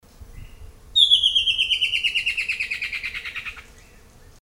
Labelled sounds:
White-bellied Antbird (Myrmeciza longipes)
- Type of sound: song
- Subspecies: griseipectus
- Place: Karanambo Lodge, Guyana
- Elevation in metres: 100
- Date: 2012-01-16 11:00
- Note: ATTA Lodge, Iwokrama